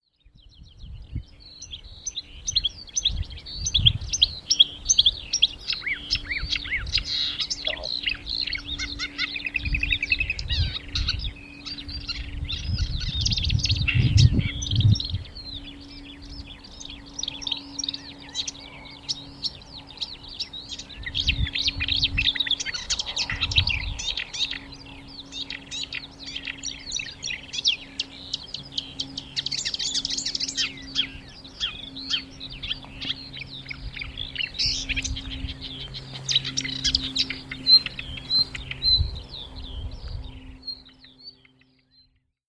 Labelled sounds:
Marsh Warbler (Acrocephalus palustris)
- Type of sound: song
- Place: Berlin, Berlin, Germany
- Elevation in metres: 70
- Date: 2014-05-10 00:00